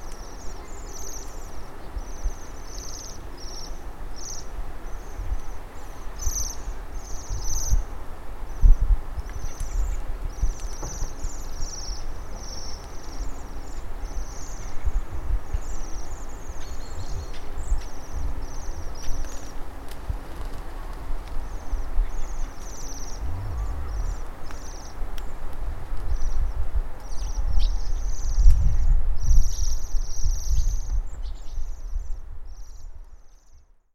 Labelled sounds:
Bohemian Waxwing (Bombycilla garrulus)